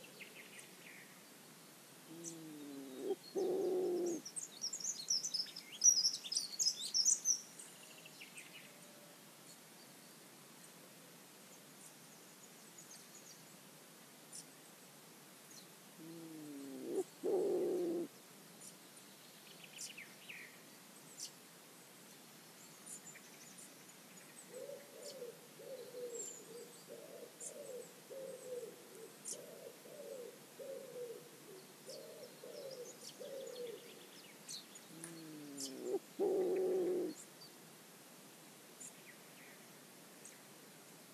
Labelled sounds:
Common Wood Pigeon (Columba palumbus)